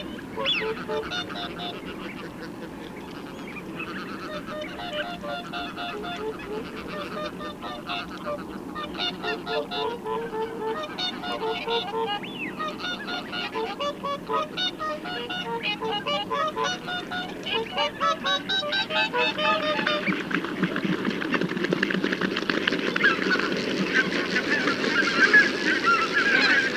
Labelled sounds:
Whooper Swan (Cygnus cygnus)
- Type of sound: call